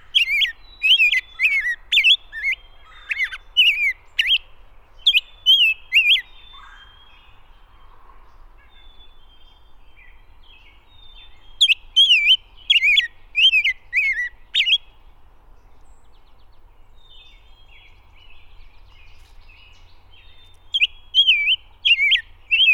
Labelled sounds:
Rose-breasted Grosbeak (Pheucticus ludovicianus)